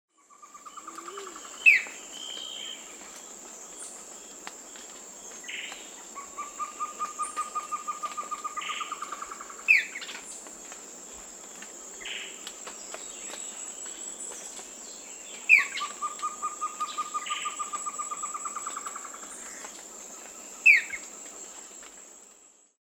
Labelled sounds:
Dusky Antbird (Cercomacroides tyrannina)
- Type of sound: call
- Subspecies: tyrannina
- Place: Esmeraldas: Playa de Oro, village and vicinity, Río Santiago, Ecuador
- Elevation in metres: 60
- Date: 1997-11-21